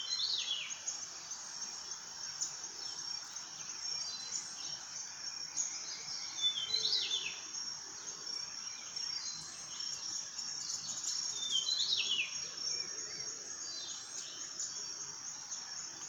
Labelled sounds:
Rufous-breasted Wren (Pheugopedius rutilus)
- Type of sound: song